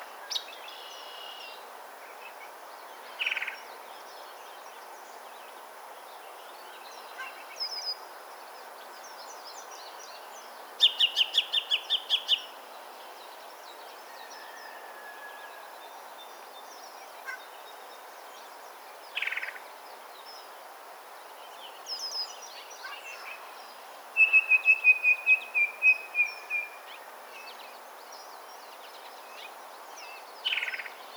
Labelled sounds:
Yellow-breasted Chat (Icteria virens)
- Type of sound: song
- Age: adult
- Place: West Chicago Prairie Forest Preserve, DuPage County, Illinois, United States
- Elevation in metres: 220
- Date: 2020-07-08 06:20
- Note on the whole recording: Singing from small dead tree about 50 yards in an incredible tallgrass prairie remnant with scattered cottonwood trees